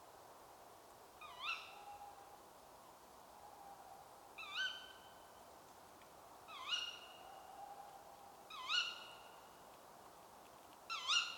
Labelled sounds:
Tawny Owl (Strix aluco)
- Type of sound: song